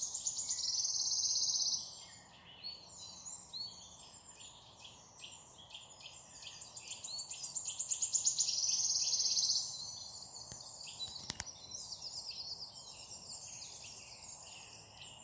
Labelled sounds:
Wood Warbler (Phylloscopus sibilatrix)
- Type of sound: song